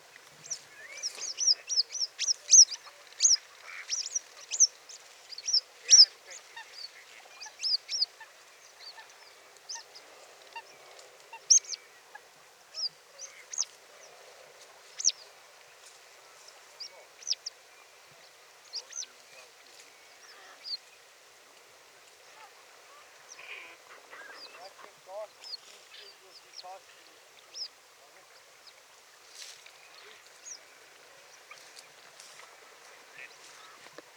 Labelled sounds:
Western Yellow Wagtail (Motacilla flava)
- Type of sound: flight call
- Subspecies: leucocephala
- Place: Tsagaan Burgaasanii Hüryee, Zereg, Khovd, Mongolia
- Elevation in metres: 1100
- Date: 2022-09-02 17:30